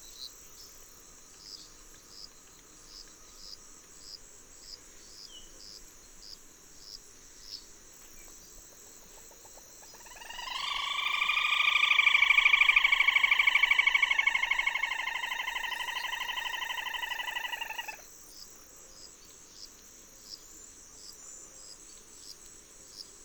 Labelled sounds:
Black-banded Crake (Laterallus fasciatus)
- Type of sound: song